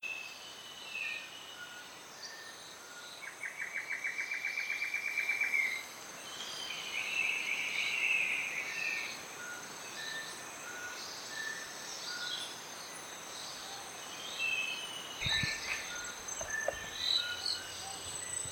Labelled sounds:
Black-cheeked Ant Tanager (Habia atrimaxillaris)
- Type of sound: song
- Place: Bahía Drake, Provincia de Puntarenas, Costa Rica
- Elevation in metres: 20
- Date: 2020-01-18 06:00
- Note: the ee-oo, ee-oo, ee-oo song in the background